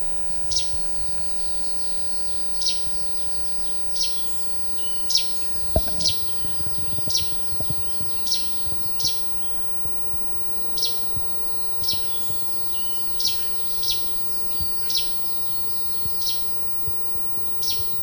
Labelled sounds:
Russet Sparrow (Passer cinnamomeus)
- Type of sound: call
- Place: Akanko Hot Springs Forest, Hokkaido, Japan
- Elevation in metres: 440
- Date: 2012-05-25
- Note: We saw the bird well at a range of about 10 meters. There's another background species singing that I don't recognize